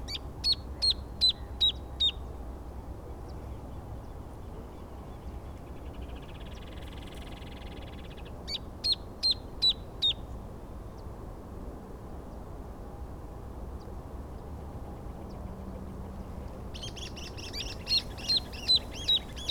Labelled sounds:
Freckle-breasted Thornbird (Phacellodomus striaticollis)
- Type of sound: song